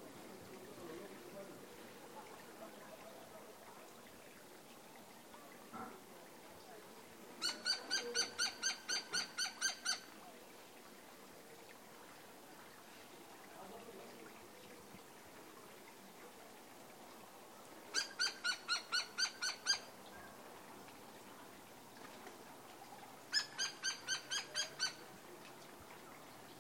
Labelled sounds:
Gila Woodpecker (Melanerpes uropygialis)
- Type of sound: call